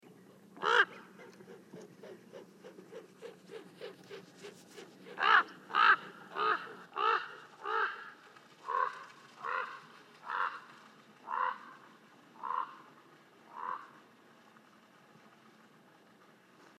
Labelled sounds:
Northern Raven (Corvus corax)
- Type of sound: call, wingbeats
- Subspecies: sinuatus
- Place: San Bernardino National Wildlife Refuge, Cochise County, Arizona, United States
- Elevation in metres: 1100
- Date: 2020-12-22 09:41